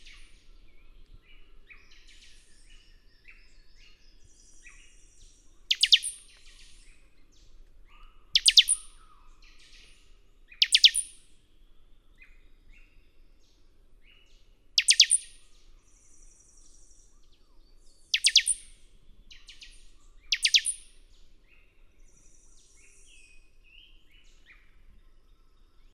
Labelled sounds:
Buffy-fronted Seedeater (Sporophila frontalis)
- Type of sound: song